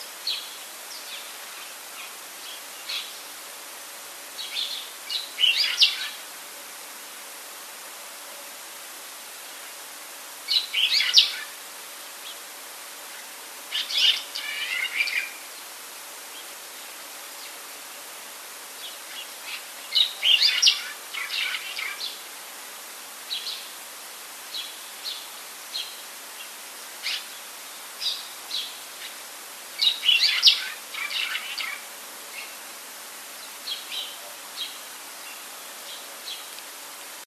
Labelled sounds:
Red-rumped Swallow (Cecropis daurica)
- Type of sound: song